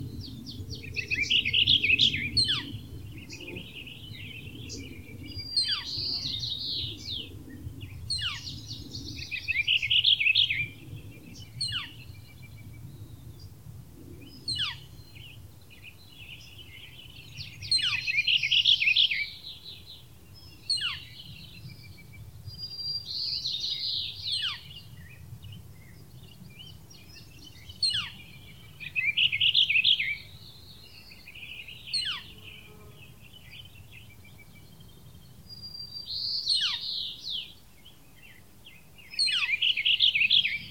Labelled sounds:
Purple Finch (Haemorhous purpureus)
- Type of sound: song
- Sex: female
- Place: White Salmon, Klickitat County, Washington, United States
- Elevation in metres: 550
- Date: 2018-06-20 06:45